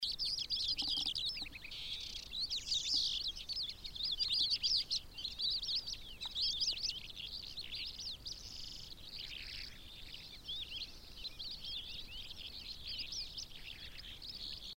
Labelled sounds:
Thekla's Lark (Galerida theklae)
- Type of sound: song
- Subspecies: theklae
- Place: Spain steppes between Ontiñena and Candasnos, Los Monegros, Huesca, Aragon, Spain
- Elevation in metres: 300
- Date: 2012-05-28 08:45